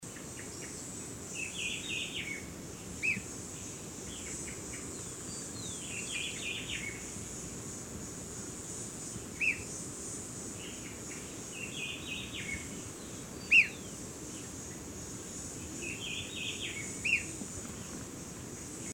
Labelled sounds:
White-crested Elaenia (Elaenia albiceps)
- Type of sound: call
- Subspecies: griseigularis
- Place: Loja: 2 km E Cariamanga, Ecuador
- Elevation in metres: 2300
- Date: 1991-04-07